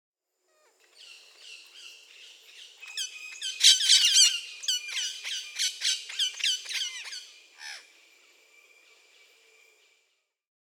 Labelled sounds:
Red-cheeked Parrot (Geoffroyus geoffroyi)
- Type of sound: call
- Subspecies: cyanicollis
- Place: Weda, Central Halmahera, North Maluku, Indonesia
- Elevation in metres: 80
- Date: 2019-09-01 08:30